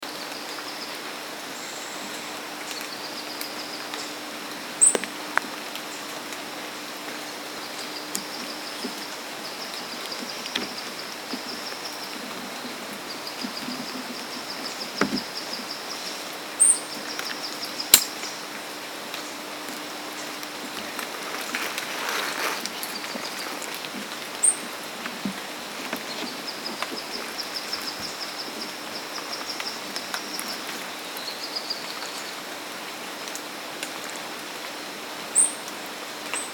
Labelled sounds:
Yellow-crowned Flowerpecker (Dicaeum anthonyi)
- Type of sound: call
- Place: Awan-Igid trail, Mountain Province, Luzon, Philippines